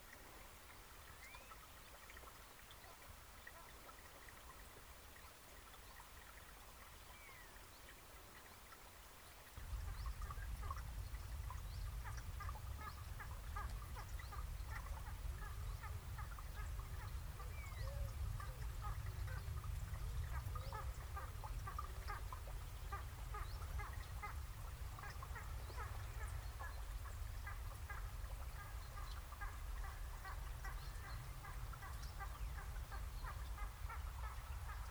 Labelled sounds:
Spanish Imperial Eagle (Aquila adalberti)